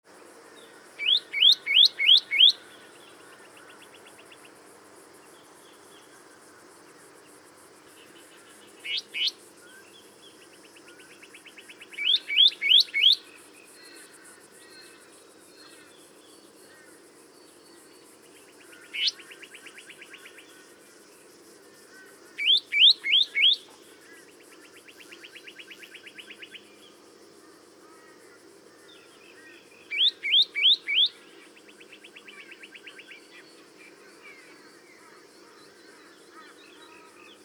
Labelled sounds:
Restless Flycatcher (Myiagra inquieta)
- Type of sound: Call
- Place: Inglewood Qld, Australia
- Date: 2011-12-29 10:19